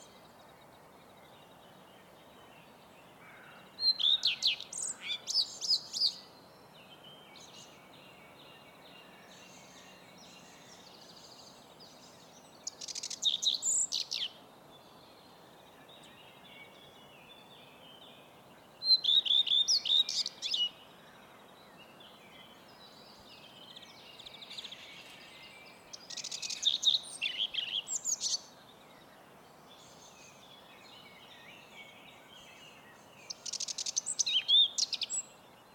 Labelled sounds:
Common Redstart (Phoenicurus phoenicurus)